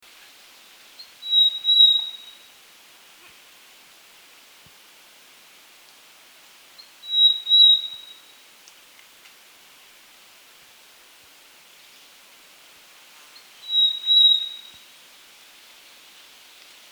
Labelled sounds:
Swynnerton's Robin (Swynnertonia swynnertoni)
- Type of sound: song
- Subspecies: rodgersi
- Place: Uruti, Udzungwa Mts., Tanzania
- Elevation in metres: 1600
- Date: 2017-10-04 10:21